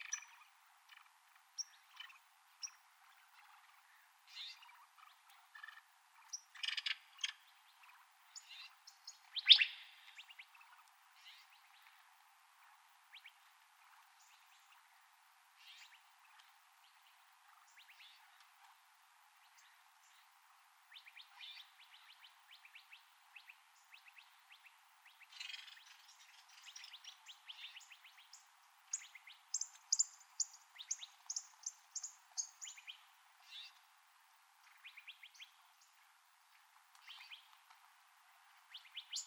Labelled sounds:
Curve-billed Thrasher (Toxostoma curvirostre)
- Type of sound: call